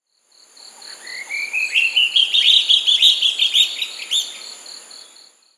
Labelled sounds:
Square-tailed Drongo-Cuckoo (Surniculus lugubris)
- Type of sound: call
- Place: Entrance Road, Krung Ching Waterfall Station, Khao Luang National Park, Thailand
- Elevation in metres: 260
- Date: 2016-04-20 07:30